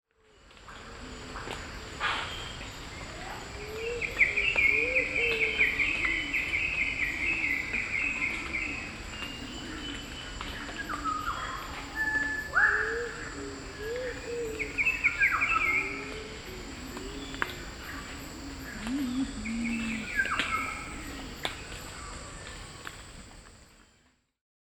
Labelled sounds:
Streak-headed Honeyeater (Pycnopygius stictocephalus)
- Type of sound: song
- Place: near Malagufuk, Klasow Valley, Sorong, Papua Barat, Indonesia
- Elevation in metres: 100
- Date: 2019-08-19 08:00